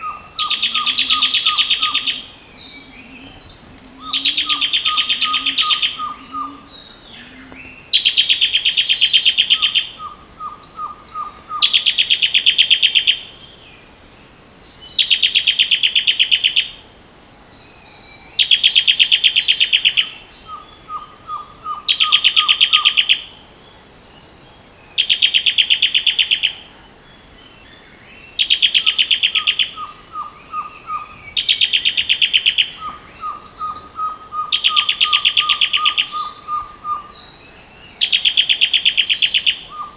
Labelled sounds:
Bar-throated Apalis (Apalis thoracica)
- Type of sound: song
- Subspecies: uluguru
- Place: Kimhandu Hill, Kipalu camp, Uluguru South F.R, Morogoro Region, Tanzania
- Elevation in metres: 2145
- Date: 1993-10-22 05:57
- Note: A duet where one sings (male?) and another call (female?)